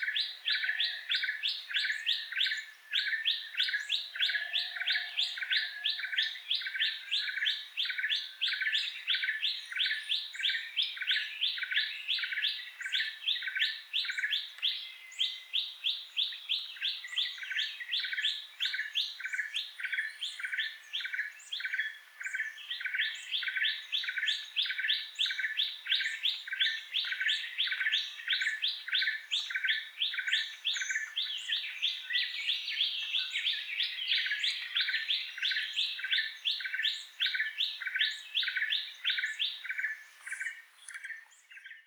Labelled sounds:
Little Spiderhunter (Arachnothera longirostra)
- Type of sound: song